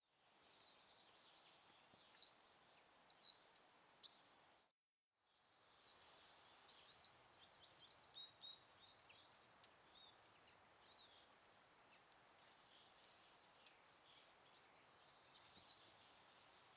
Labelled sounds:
Eurasian Siskin (Spinus spinus)
- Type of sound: call, flight call
- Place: Kalana, Hiiumaa vald, Hiiu maakond, Estonia
- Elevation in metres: 0
- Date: 2019-05-10 10:00
- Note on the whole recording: Various calls from same spot